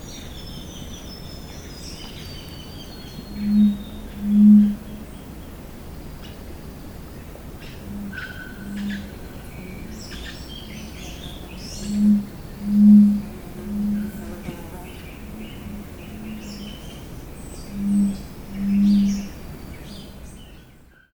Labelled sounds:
Red-ruffed Fruitcrow (Pyroderus scutatus)
- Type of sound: song